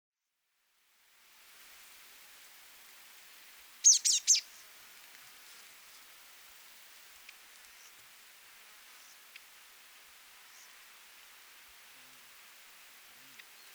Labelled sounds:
Azure Tit (Cyanistes cyanus)
- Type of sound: call
- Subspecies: koktalensis
- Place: Zhelturanga, Taukum Desert, Kazakhstan
- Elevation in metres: 360
- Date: 2013-07-21 18:00